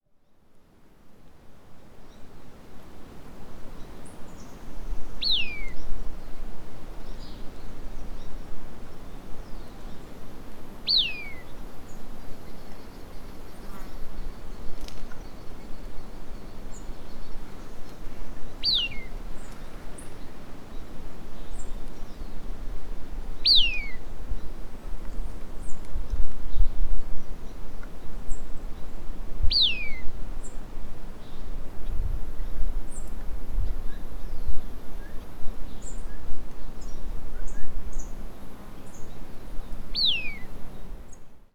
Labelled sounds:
Mountain Elaenia (Elaenia frantzii)
- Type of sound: song
- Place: Reserva San Rafael, Vereda La Aguadita, Fusafasugá, Cundinamarca, Colombia
- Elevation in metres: 2000
- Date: 2015-05-09 13:18
- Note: One bird singing in low shrubs near to secondary forest. Distance: 5 m to mic. ID accurancy: 100%. Habitat: Secondary montane forest. Code: 150509_2396. TASCAM DR 100 MKII with internal mic